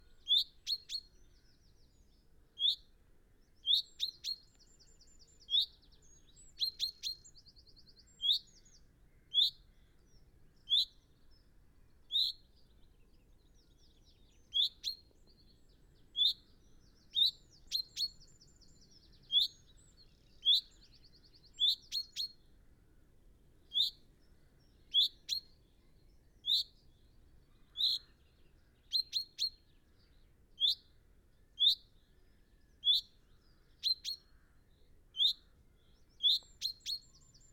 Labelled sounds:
Common Chaffinch (Fringilla coelebs)
- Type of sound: call, song
- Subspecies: coelebs
- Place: Ryedale District, (near West Heslerton), North Yorkshire, England, United Kingdom
- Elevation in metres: 170
- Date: 2019-04-17 05:47